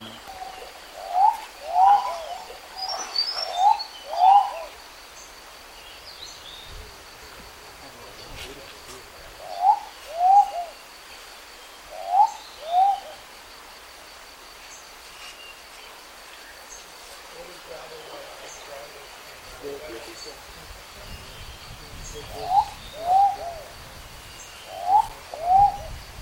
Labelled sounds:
Timor Cuckoo-Dove (Macropygia magna)
- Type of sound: song
- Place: Wetar Island, Indonesia
- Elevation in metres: 190
- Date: 2014-10-11 08:00
- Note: Quite different in plumage and vocalizations from populations on Tanahjampea and Tanimbar